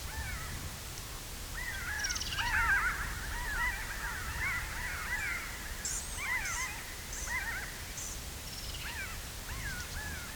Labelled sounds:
Pinyon Jay (Gymnorhinus cyanocephalus)
- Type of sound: song, wind, airplane noise
- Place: Gabbs, Nye County, Nevada, United States
- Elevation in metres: 2100
- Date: 2020-08-28 07:00